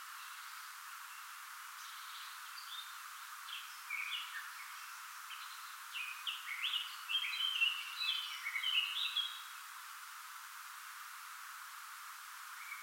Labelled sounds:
Eurasian Blackcap (Sylvia atricapilla)
- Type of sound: song